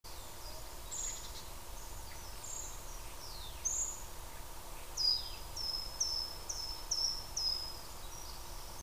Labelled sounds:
Short-toed Treecreeper (Certhia brachydactyla)
- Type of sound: call
- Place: arroyo algarbe, hinojos, huelva, andalucía, Spain
- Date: 2016-09-20
- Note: Grabación tomada en un bosque de pinos atravesado por un arroyo tupido de zarzas